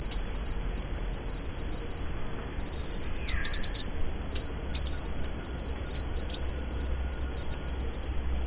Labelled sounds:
Fraser's Sunbird (Deleornis fraseri)
- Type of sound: call, song
- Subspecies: idius
- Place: Parc National du Banco, Ivory Coast
- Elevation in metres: 30
- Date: 2014-11-07 12:00
- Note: Three birds feeding in the lower storey of the forest,a few meters from me, which made the recording possible